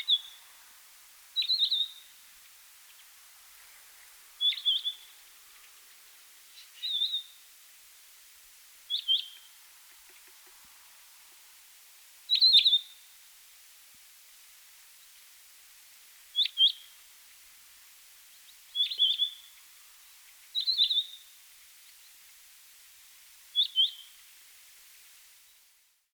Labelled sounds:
Pine Grosbeak (Pinicola enucleator)
- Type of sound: call